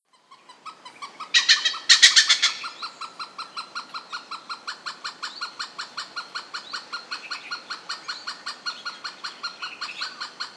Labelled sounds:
Oriental Pied Hornbill (Anthracoceros albirostris)
- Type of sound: call
- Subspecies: convexus
- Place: BirdLife International (Asia) Office, Singapore
- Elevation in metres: 10
- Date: 2019-01-11 11:00